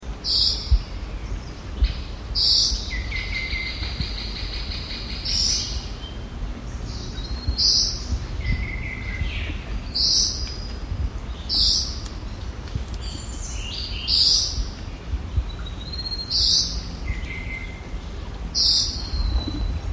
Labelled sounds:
White-crowned Forktail (Enicurus leschenaulti)
- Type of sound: song
- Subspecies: indicus
- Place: Doi Inthanon, Thailand
- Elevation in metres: 2500
- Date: 1994-12-28 10:00